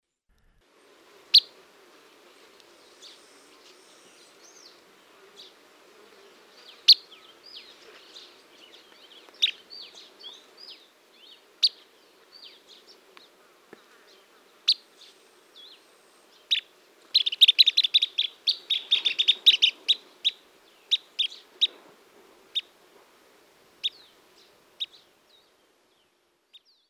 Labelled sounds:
Collared Plover (Charadrius collaris)
- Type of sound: flight call
- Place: Orellana: river island at Añangu, Ecuador
- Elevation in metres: 220